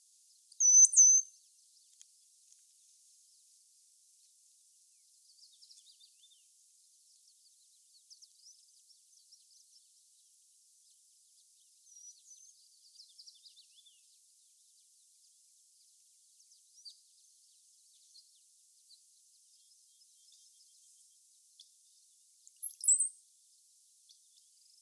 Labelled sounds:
Brown-headed Cowbird (Molothrus ater)
- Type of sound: call
- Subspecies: obscurus
- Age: adult
- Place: Topolobampo, Ahome, Sinaloa, Mexico
- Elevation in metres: 40
- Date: 2020-06-03 07:00